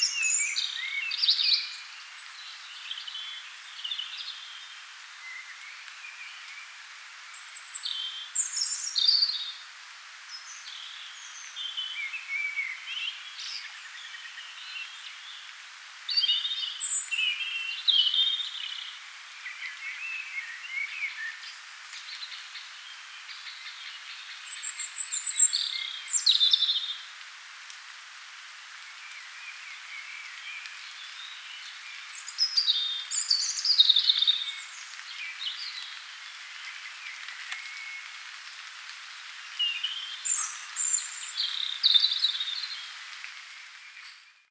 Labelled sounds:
European Robin (Erithacus rubecula)
- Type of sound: song